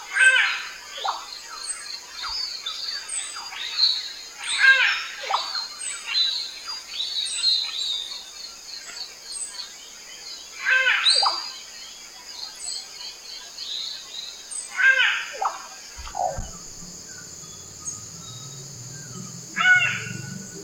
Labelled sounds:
Flores Crow (Corvus florensis)
- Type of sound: call